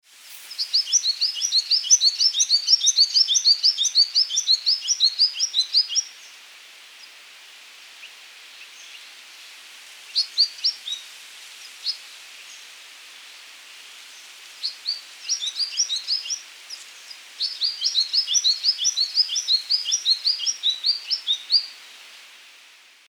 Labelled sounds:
Anchieta's Sunbird (Anthreptes anchietae)
- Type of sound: call, song
- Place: Kasanka National Park, Zambia
- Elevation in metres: 1200
- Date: 2020-04-03